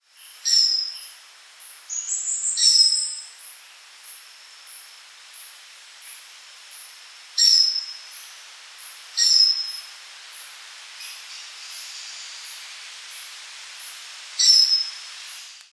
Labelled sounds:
Coleto (Sarcops calvus)
- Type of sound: call
- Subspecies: melanonotus
- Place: Mount Kanlaon, Negros, Philippines
- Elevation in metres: 2300
- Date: 2012-03-14 09:30